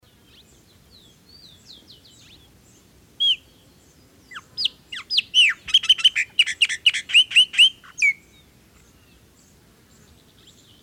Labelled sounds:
Chopi Blackbird (Gnorimopsar chopi)
- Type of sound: song
- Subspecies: chopi
- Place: Parque Nacional Serra da Canastra, São Roque de Minas, MG, Brazil
- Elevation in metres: 1350
- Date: 2002-10-30 15:35
- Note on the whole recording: Abandoned fazenda near Cachoeira do Rolinho. Single bird on top of tree on edge of gallery forest